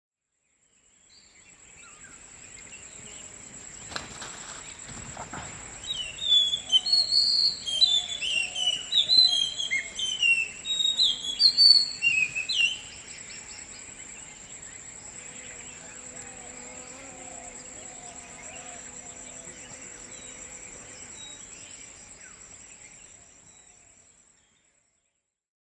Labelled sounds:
Blue Whistling Thrush (Myophonus caeruleus)
- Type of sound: song
- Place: Bardiya National Park, Bardiya, Lumbini Province, Nepal
- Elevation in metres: 170
- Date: 2023-02-25 14:00